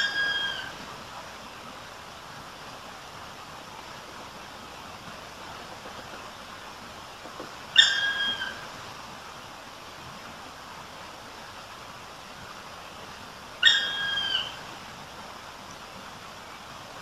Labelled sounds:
Black Woodpecker (Dryocopus martius)